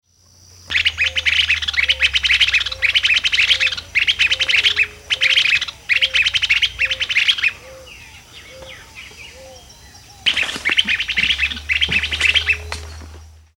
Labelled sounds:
Greater Wagtail-Tyrant (Stigmatura budytoides)
- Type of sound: call
- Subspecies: gracilis
- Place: Januaria, Minas Gerais, Brazil
- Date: 2002-02-10 10:00